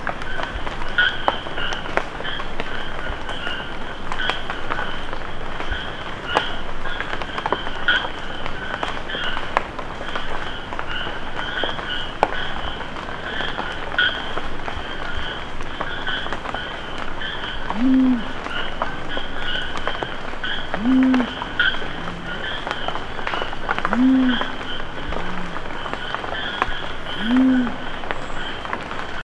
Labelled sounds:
Metallic Pigeon (Columba vitiensis)
- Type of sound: song